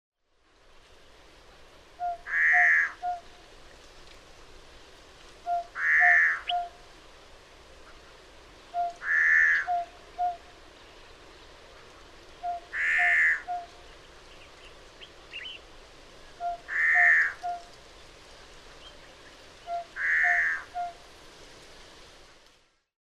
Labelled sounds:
Tropical Boubou (Laniarius major)
- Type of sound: song
- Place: Queen Elizabeth National Park, Uganda
- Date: 2022-06-24 15:00